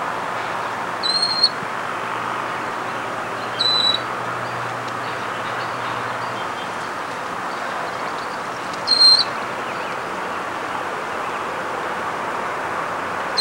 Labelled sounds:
Ecuadorian Rail (Rallus aequatorialis)
- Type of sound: call